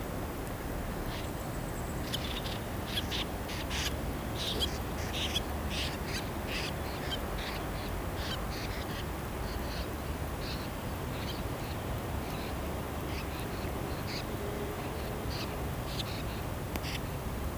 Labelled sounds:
Jack Snipe (Lymnocryptes minimus)
- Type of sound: flight call
- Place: Gif-sur-Yvette, Essonne, Île-de-France, France
- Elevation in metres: 70
- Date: 2020-03-01 19:00
- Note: Flock of Jack Snipes (some of the more diffuse calls) including a few Common Snipes taking off at dusk. Also see other related recordings